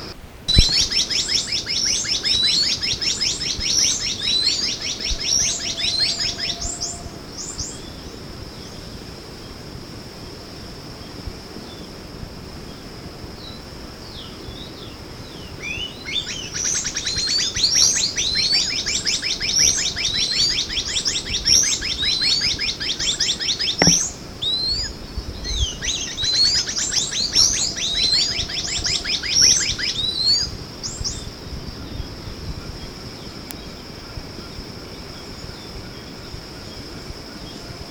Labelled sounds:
Hooded Mountain Tanager (Buthraupis montana)
- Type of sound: loudsong